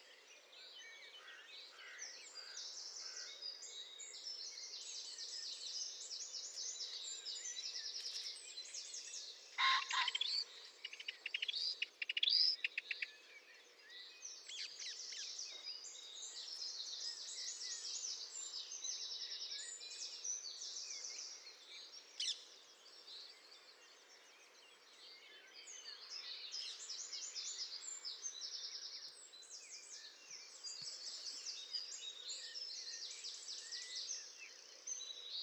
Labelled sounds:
Marsh Warbler (Acrocephalus palustris)